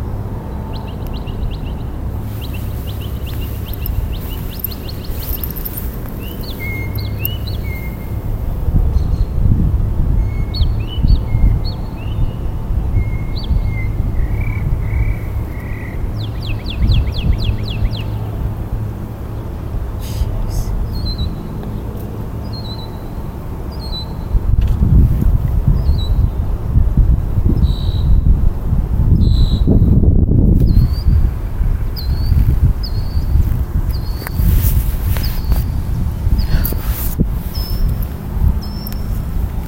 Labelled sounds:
Northern Mockingbird (Mimus polyglottos)
- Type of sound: song